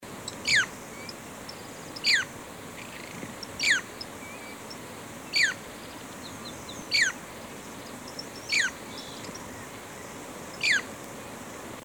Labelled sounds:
Tawny Antpitta (Grallaria quitensis)
- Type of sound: call
- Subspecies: quitensis
- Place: Napo: 7 km WSW Papallacta, Ecuador
- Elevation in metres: 3950
- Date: 1983-10-14